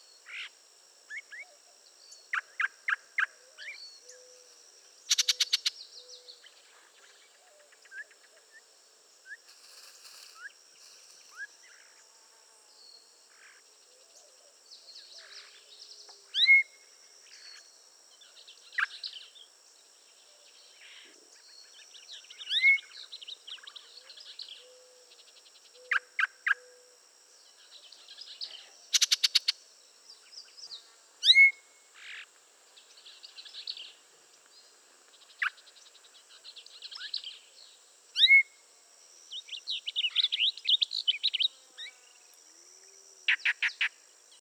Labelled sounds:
Yellow-breasted Chat (Icteria virens)
- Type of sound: song